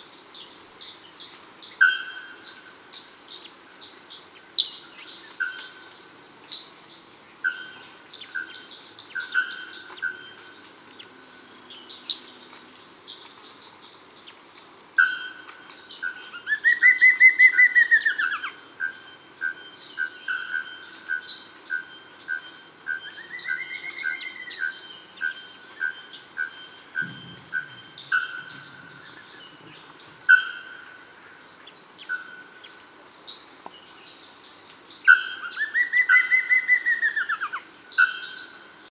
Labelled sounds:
Spot-breasted Antvireo (Dysithamnus stictothorax)
- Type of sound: song